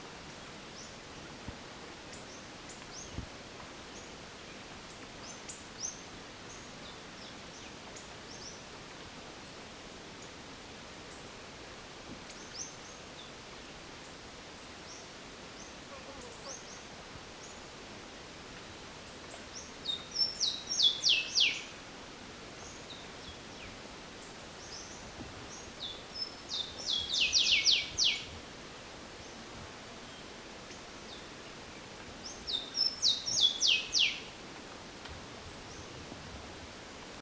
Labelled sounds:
Black-faced Grosbeak (Caryothraustes poliogaster)